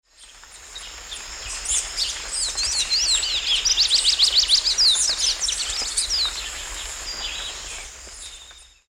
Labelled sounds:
Variable Seedeater (Sporophila corvina)
- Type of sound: song
- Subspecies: ophthalmica
- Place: Esmeraldas: San Miguel, Río Cayapas, Ecuador
- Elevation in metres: 70